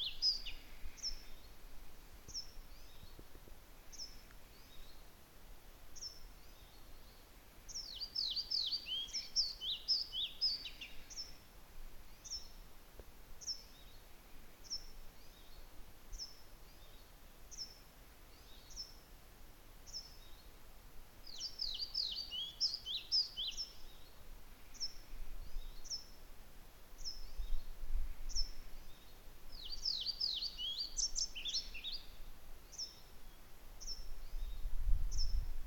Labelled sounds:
European Pied Flycatcher (Ficedula hypoleuca)
- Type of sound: song